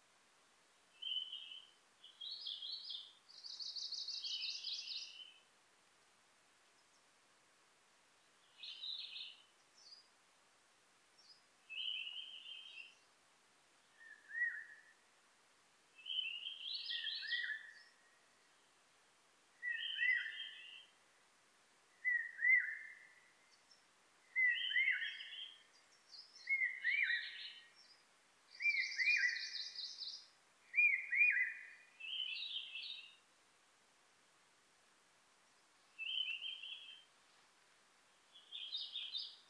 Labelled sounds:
White-browed Bush Robin (Tarsiger indicus)
- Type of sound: song